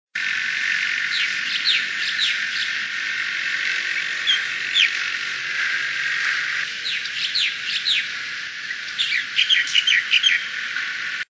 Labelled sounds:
Great Myna (Acridotheres grandis)
- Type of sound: song
- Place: Lumpini Park, Bangkok, Bangkok, Thailand
- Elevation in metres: 0
- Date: 2004-07-13